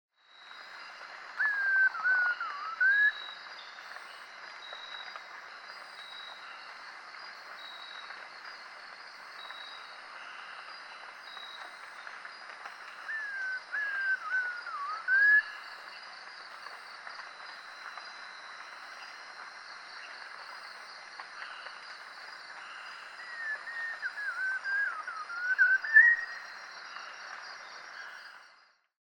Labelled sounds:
White-crowned Shama (Copsychus stricklandii)